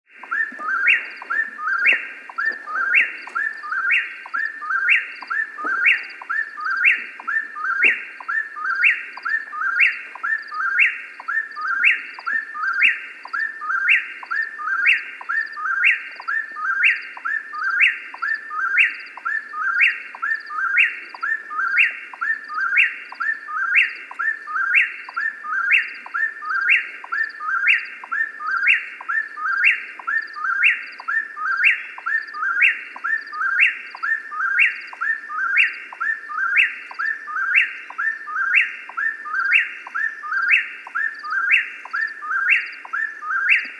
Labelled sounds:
Eastern Whip-poor-will (Antrostomus vociferus)
- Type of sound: song
- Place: Lyon Township (near Roscommon), Roscommon County, Michigan, United States
- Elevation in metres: 380
- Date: 2017-06-04 22:00
- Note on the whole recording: Natural song from an unseen bird with moonlight twighlight, perched in short jack pine plantation